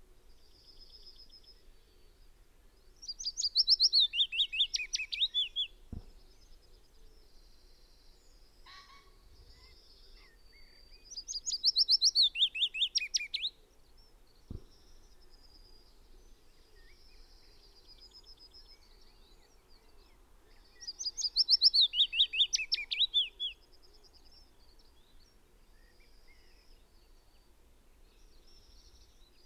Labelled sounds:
Willow Warbler (Phylloscopus trochilus)
- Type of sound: song